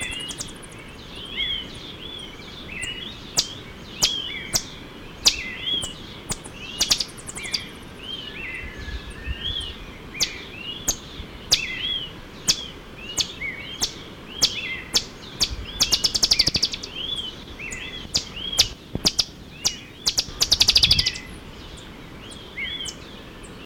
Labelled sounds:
Common Bush Tanager (Chlorospingus flavopectus)
- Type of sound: song